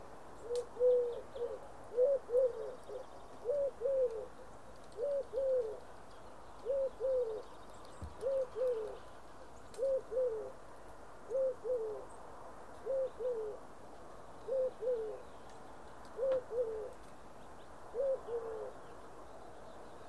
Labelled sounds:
Eurasian Collared Dove (Streptopelia decaocto)
- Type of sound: song
- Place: Lyons, Boulder County, Colorado, United States
- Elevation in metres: 1700
- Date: 2016-04-03 7:30
- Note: Bird was singing to another EUCD on a wooden fence about 30 feet away. The male was walking behind and towards the other bird. The second bird was walking away